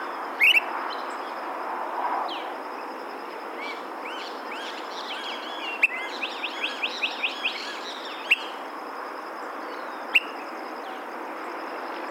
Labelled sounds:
Brown-crested Flycatcher (Myiarchus tyrannulus)